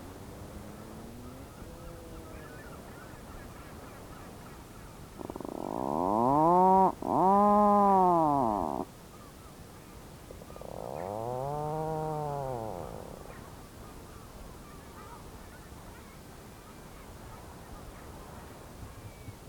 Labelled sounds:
Atlantic Puffin (Fratercula arctica)
- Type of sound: call